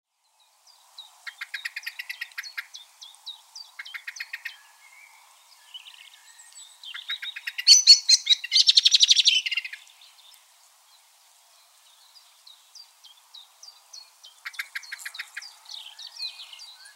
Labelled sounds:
Common Blackbird (Turdus merula)
- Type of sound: call
- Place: Lümanda vald, Saaremaa, Estonia
- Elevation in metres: 0
- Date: 2017-05-25 12:03